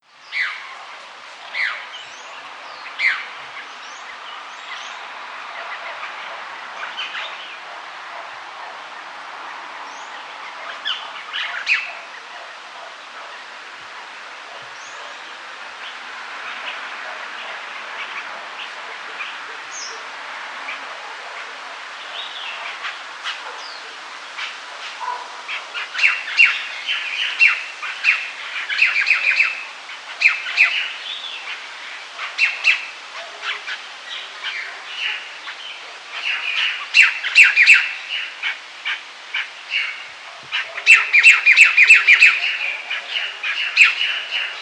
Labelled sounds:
Masked Laughingthrush (Pterorhinus perspicillatus)
- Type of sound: song, subsong
- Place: Hong Kong, Sai Kung District, New Territories, China
- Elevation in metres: 20
- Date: 2019-12-05 12:00